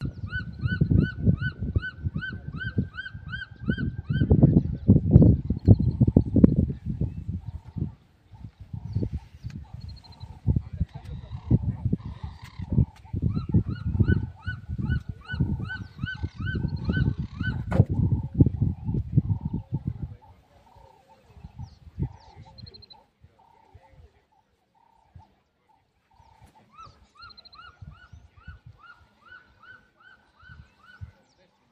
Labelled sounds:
Martial Eagle (Polemaetus bellicosus)
- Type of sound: song
- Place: Ndutu, Tanzania
- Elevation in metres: 1600
- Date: 2022-12-31 17:45